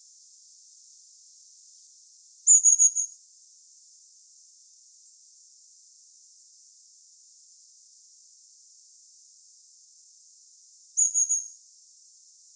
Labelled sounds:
Long-tailed Tit (Aegithalos caudatus)
- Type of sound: call